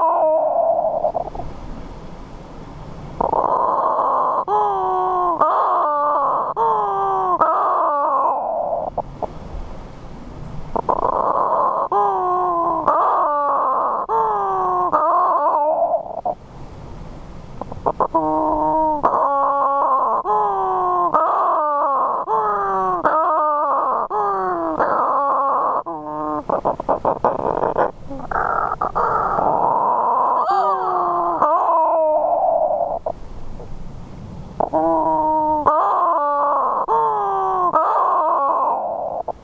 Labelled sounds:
Yelkouan Shearwater (Puffinus yelkouan)
- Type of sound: song